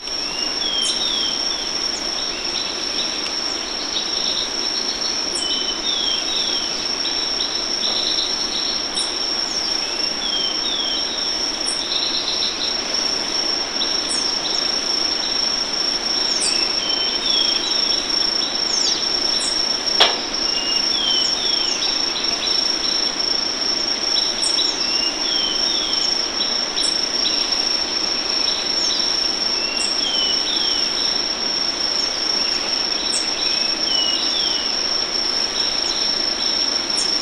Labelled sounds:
Olivaceous Woodcreeper (Sittasomus griseicapillus)
- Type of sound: song
- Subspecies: axillaris
- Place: Lower escalera, Bolivar, Venezuela
- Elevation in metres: 200
- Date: 2002-07-26 16:30
- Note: ID certainty 80%. (Archiv. tape 153 side B track 36 seq. A)